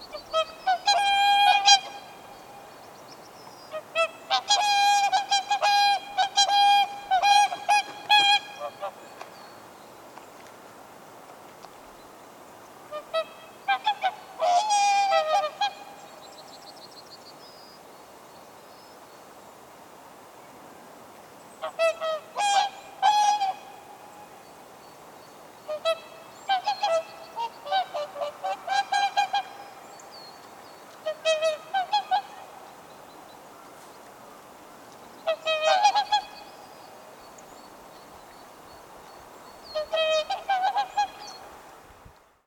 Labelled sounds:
Whooper Swan (Cygnus cygnus)
- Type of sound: call